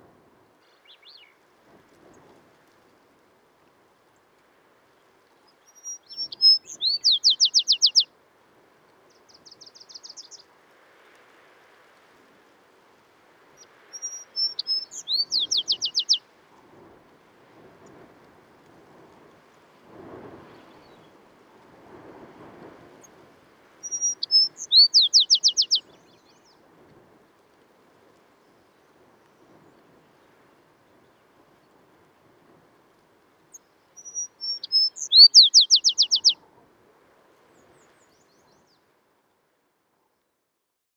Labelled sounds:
American Tree Sparrow (Spizelloides arborea)
- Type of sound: song